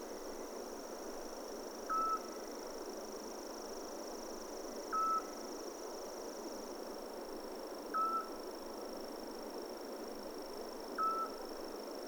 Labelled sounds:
Eurasian Scops Owl (Otus scops)
- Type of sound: song